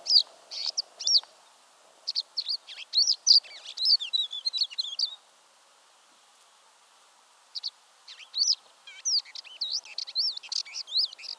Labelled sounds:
Thekla's Lark (Galerida theklae)